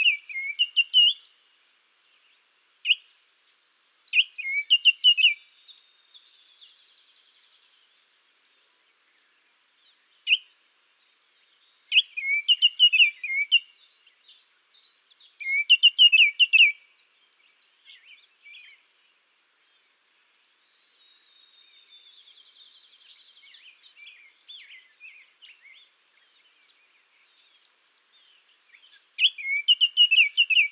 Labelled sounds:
Baltimore Oriole (Icterus galbula)
- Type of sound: song